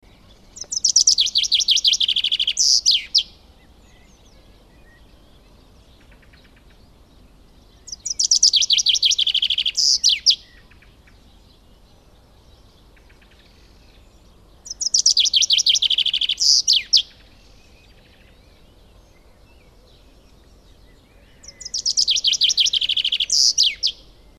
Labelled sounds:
Common Chaffinch (Fringilla coelebs)
- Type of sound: song
- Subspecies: coelebs
- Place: Ayvalık, Turkey
- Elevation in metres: 50
- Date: 2012-04-09 07:30